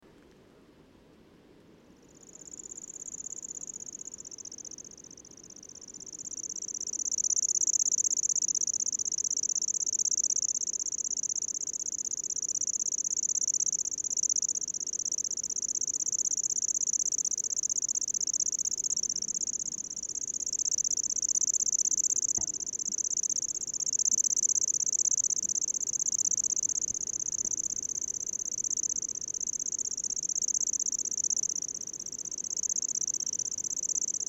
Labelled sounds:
Lanceolated Warbler (Locustella lanceolata)
- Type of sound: song
- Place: Near Shukrino RC, Khanty-Mansiyskiy Autonomous Okrug, Russia, Russian Federation
- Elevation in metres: 50
- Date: 2009-06-15 18:00
- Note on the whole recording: Magnificent! Bird seen, glory!